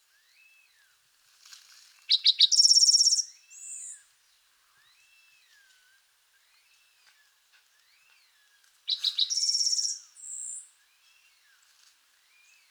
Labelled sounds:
Spotted Towhee (Pipilo maculatus)
- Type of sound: song